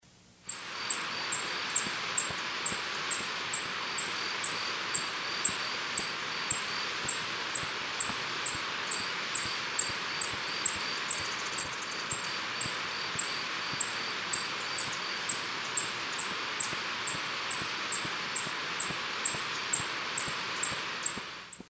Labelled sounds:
Geoffroy's Daggerbill (Schistes geoffroyi)
- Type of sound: song
- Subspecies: geoffroyi
- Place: Napo: Cascada San Rafael ('Coca Falls'), Ecuador
- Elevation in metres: 1400
- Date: 1993-10-09 17:00